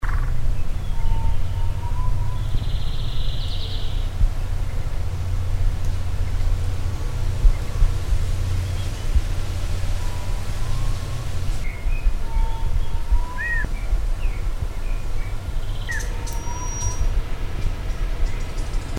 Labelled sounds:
Red-legged Tinamou (Crypturellus erythropus)
- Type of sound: call
- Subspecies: idoneus
- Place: Albania (Guajira), Colombia
- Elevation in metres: 400
- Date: 2005-07-12 08:00